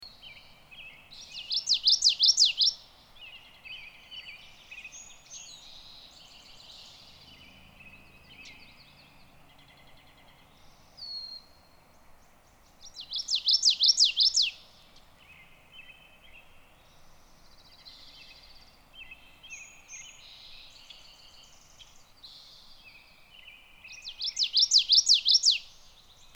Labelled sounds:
Common Yellowthroat (Geothlypis trichas)
- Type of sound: song
- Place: Beaver Lake, Vancouver Island, British Columbia, Canada
- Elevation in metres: 60
- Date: 2014-04-29 07:00